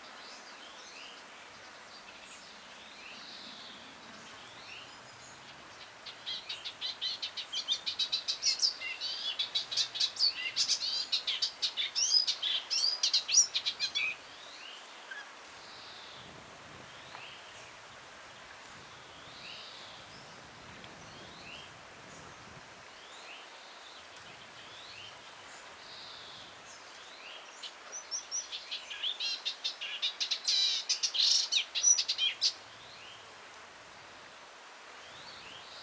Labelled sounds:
Western Olivaceous Warbler (Iduna opaca)
- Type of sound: song